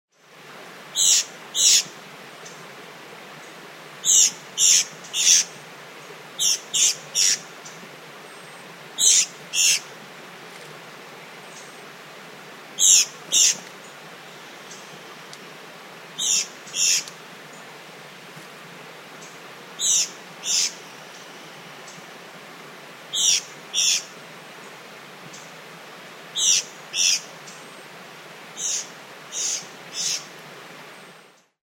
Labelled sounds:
Star-throated Antwren (Rhopias gularis)
- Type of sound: song
- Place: Reserva Guainumbi, São Luiz do Paraitinga, São Paulo, Brazil
- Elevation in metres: 1000
- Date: 2011-01-03 08:30